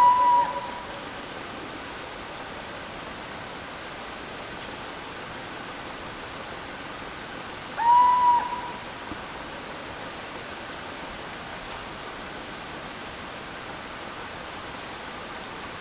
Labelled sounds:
Little Owl (Athene noctua)
- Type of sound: song